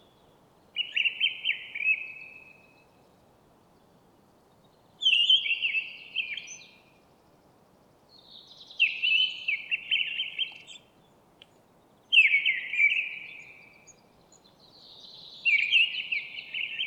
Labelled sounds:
Mistle Thrush (Turdus viscivorus)
- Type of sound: song